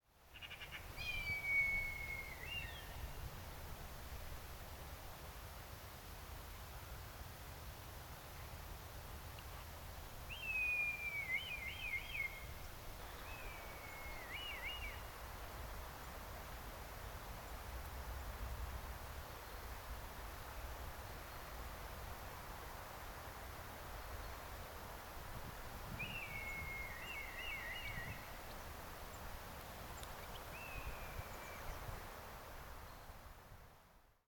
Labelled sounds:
Red Kite (Milvus milvus)
- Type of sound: call
- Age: adult
- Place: La Moraña (near Arévalo), Ávila, Castilla y León, Spain
- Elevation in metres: 800
- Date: 2021-01-24 17:30
- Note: Group of birds flying over a riverbank, with Populus alba, Populus nigra, Ulmus minor